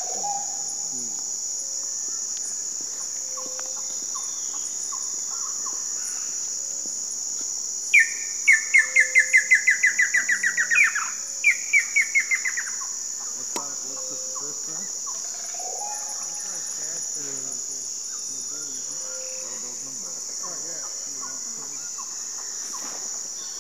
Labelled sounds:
White-lined Antbird (Myrmoborus lophotes)
- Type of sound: song